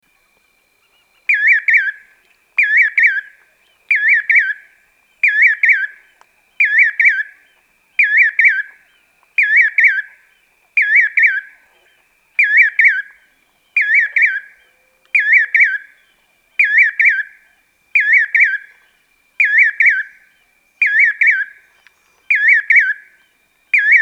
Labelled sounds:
Donaldson Smith's Nightjar (Caprimulgus donaldsoni)
- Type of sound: song
- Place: Yabello - Arero Road, 27 km east of Yabello, Ethiopia
- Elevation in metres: 1500
- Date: 2015-01-07 19:00
- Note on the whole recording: song in response to playback from a perched bird in tall thornscrub